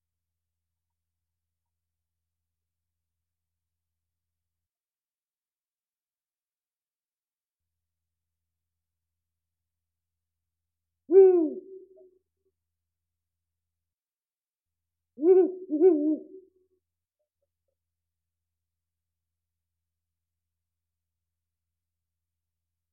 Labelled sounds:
Ural Owl (Strix uralensis)
- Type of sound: call